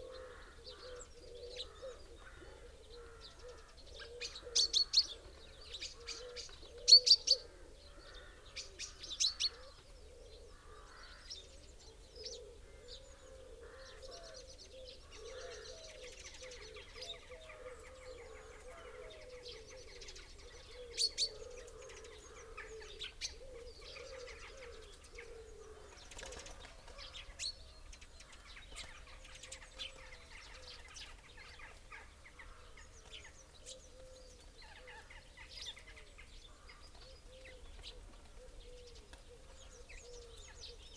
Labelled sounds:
Common Chaffinch (Fringilla coelebs)
- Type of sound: call